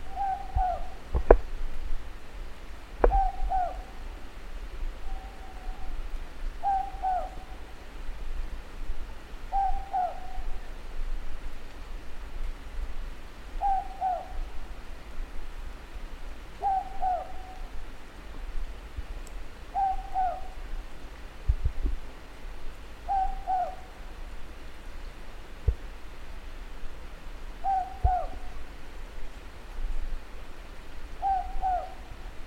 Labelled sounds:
Morepork (Ninox novaeseelandiae)
- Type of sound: song